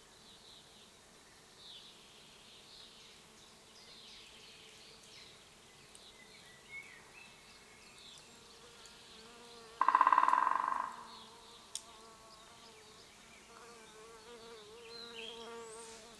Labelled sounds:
Great Spotted Woodpecker (Dendrocopos major)
- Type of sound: drumming